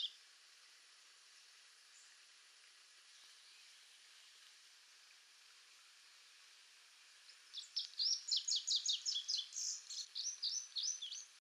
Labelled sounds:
Lazuli Bunting (Passerina amoena)
- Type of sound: song